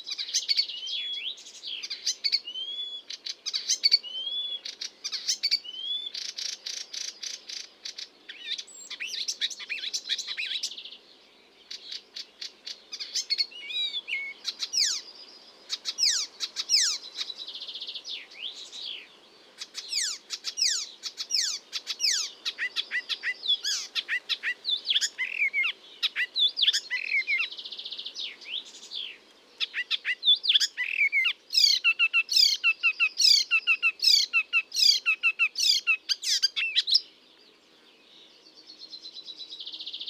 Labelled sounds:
Icterine Warbler (Hippolais icterina)
- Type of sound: song